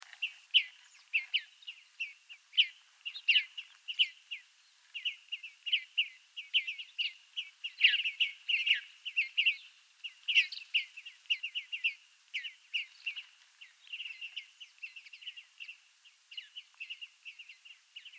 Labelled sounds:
Western Bluebird (Sialia mexicana)
- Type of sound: call, flight call
- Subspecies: bairdi
- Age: adult
- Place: Silver Creek, Cave Creek Canyon, Cochise County, Arizona, United States
- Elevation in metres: 1500
- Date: 2020-11-22 08:06
- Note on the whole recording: calls from wintering/migrating flock of 15, perched and in flight as some and then the rest took off; interval shortened for another flock at 0:37, about ten perched, then taking off; after 1:13, alarm rattles as group took off, then regular calls in flight; partial annotation removed at 0:24